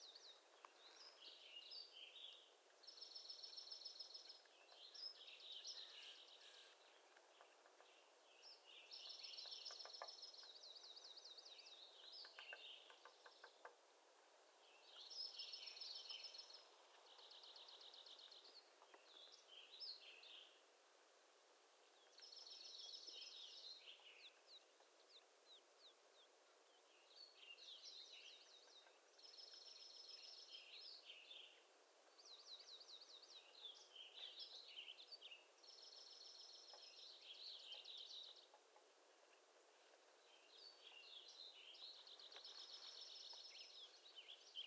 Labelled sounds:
Northern Flicker (Colaptes auratus)